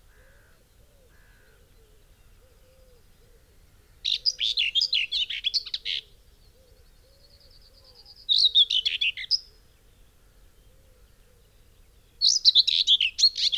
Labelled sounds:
Common Whitethroat (Curruca communis)